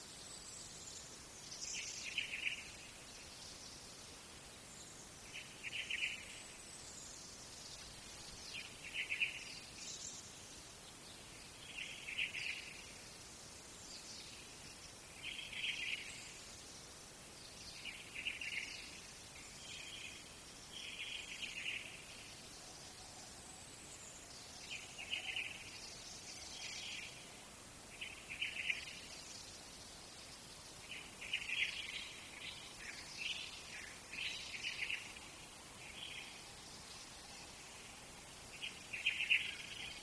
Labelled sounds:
Blyth's Shrike-babbler (Pteruthius aeralatus)
- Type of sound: call, song
- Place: (Phnom Aoral) ឃុំ ត្រពាំងជោ, ស្រុកឱរ៉ាល់, ខេត្តកំពង់ស្ពឺ, Cambodia
- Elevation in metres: 1700
- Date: 2015-02-14 16:30